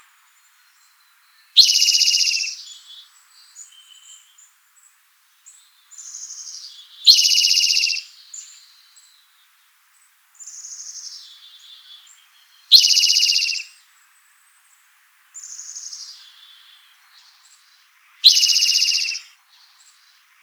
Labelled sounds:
Spotted Towhee (Pipilo maculatus)
- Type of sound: song
- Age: adult
- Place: Maple Leaf, Seattle, King County, Washington, United States
- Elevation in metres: 100
- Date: 2020-04-18 19:30
- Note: Bird perched in flowering deciduous tree